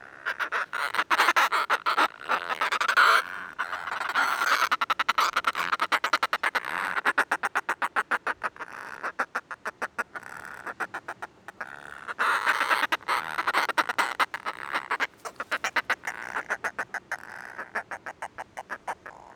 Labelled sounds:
Northern Fulmar (Fulmarus glacialis)
- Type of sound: call